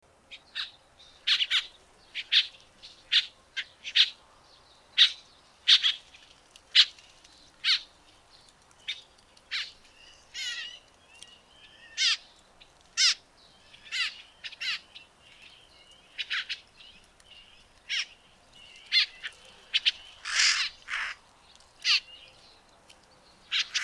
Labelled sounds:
Tricolored Blackbird (Agelaius tricolor)
- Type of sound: call
- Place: Algoma Road, Klamath Falls, Klamath Co., Oregon, United States
- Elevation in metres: 1300
- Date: 2013-07-18 10:00
- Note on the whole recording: natural vocalizations; calls from some of a flock of 20 birds perched in a large juniper tree. Most of the calls in this cut given by female birds as far as I could tell. The louder calls starting at 1:18 are from a female that flew into the tree with food in her mouth and worked her way down towards an older juvenile bird. I never heard that bird call while being approached or fed. At around 2:25 a large portion of the flock flew out of the tree, and the focus of the recording follows them